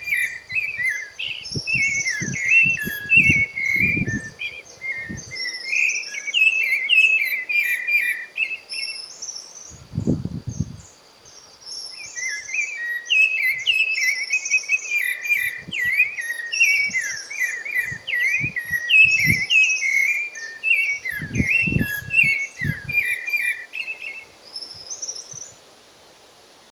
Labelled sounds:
Rufous-bellied Thrush (Turdus rufiventris)
- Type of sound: song